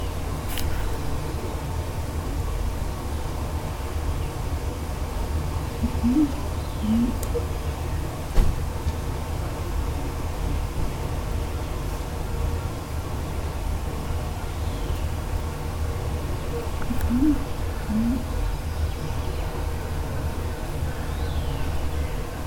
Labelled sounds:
Mountain Imperial Pigeon (Ducula badia)
- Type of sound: song
- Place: Timpohan Gate Mt Kinabalu, Malaysia
- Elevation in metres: 1866
- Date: 2019-04-01 07:00